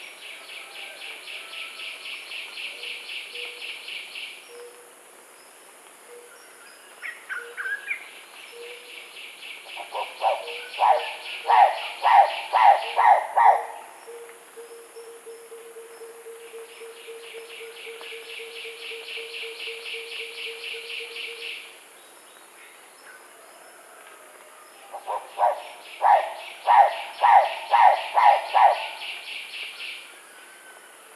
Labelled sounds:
Hartlaub's Turaco (Tauraco hartlaubi)
- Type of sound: song